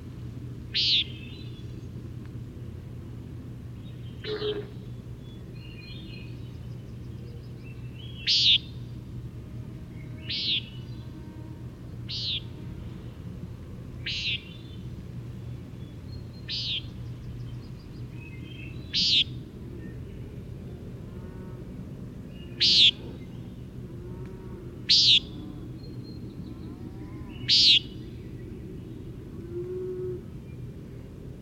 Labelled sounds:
Common Nighthawk (Chordeiles minor)